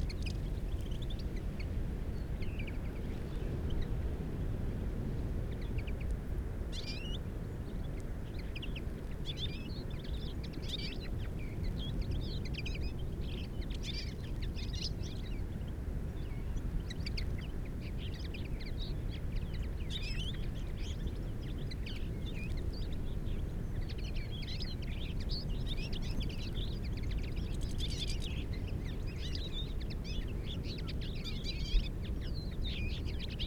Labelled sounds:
European Goldfinch (Carduelis carduelis)